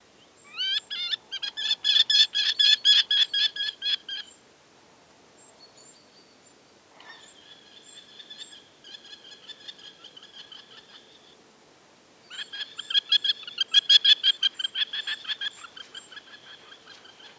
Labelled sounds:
Merlin (Falco columbarius)
- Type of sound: call
- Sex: female
- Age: adult
- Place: Kielder Forest, Northumberland, England, United Kingdom
- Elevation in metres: 200
- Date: 1988-04-24 08:00
- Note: mobbing carrion crow in flight